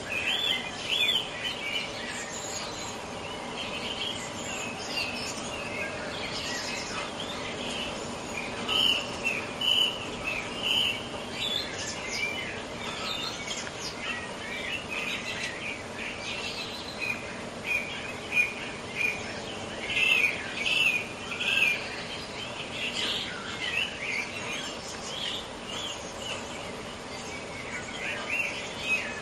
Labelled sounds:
Song Thrush (Turdus philomelos)
- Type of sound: song